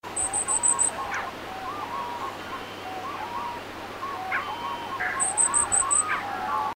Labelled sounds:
Yellow-browed Tit (Sylviparus modestus)
- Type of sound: call
- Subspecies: modestus
- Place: Phobjika Valley, Wangdu Phodrang, Bhutan
- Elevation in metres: 2900
- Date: 2012-11-09 07:00
- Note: Calling atop a pine overlooking the valley